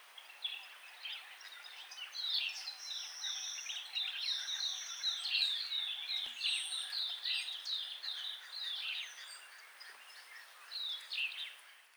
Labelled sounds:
Northern Yellow White-eye (Zosterops senegalensis)
- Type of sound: call